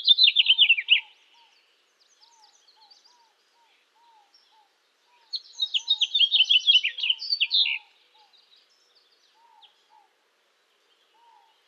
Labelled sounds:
House Finch (Haemorhous mexicanus)
- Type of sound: song